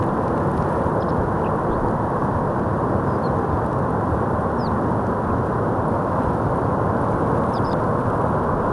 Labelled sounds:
Horned Lark (Eremophila alpestris)
- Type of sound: call, flight call
- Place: Griffith Park (near Los Angeles), Los Angeles County, California, United States
- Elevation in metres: 300
- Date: 2022-11-05 08:00